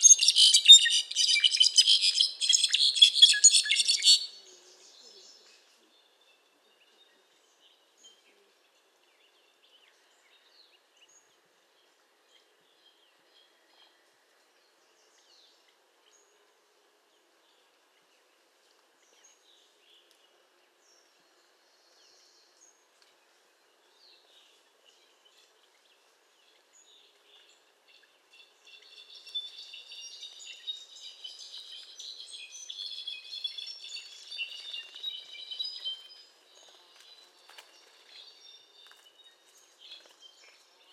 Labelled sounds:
Brown-backed Solitaire (Myadestes occidentalis)
- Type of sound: song